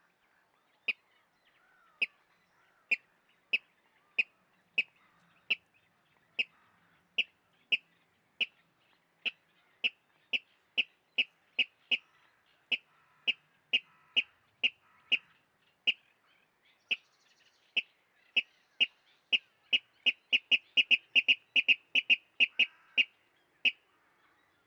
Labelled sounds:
Water Rail (Rallus aquaticus)
- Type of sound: song